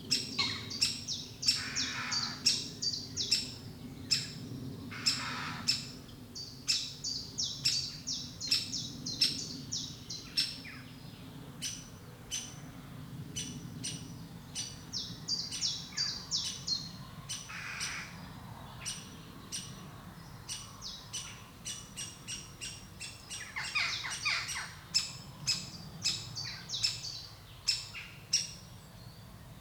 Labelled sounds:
Great Spotted Woodpecker (Dendrocopos major)